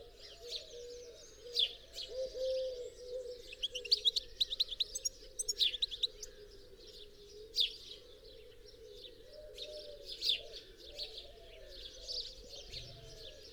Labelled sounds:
European Goldfinch (Carduelis carduelis)
- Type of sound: song